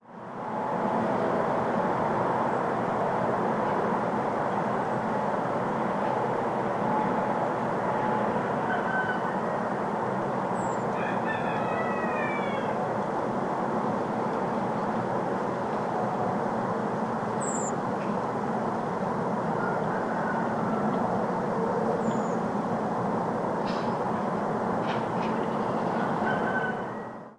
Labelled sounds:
Redwing (Turdus iliacus)
- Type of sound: flight call
- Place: Strenzfeld, Salzlandkreis, Sachsen-Anhalt, Germany
- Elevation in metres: 80
- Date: 2017-01-30 07:09